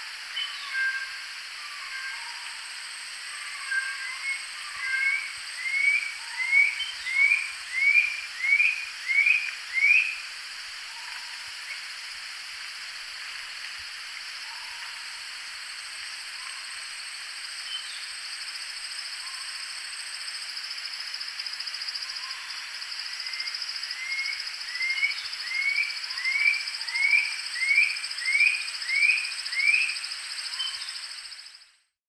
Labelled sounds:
Grey Antwren (Myrmotherula menetriesii)